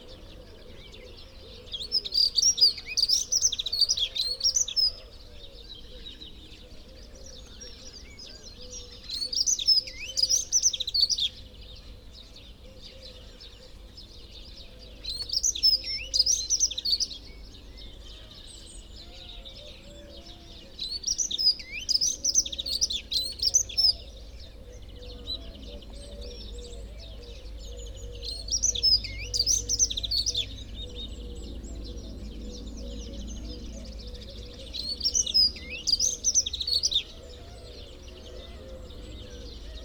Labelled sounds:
Dunnock (Prunella modularis)
- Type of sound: song
- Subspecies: modularis
- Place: Ryedale District (near Helperthorpe), North Yorkshire, England, United Kingdom
- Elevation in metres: 80
- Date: 2019-03-02 07:43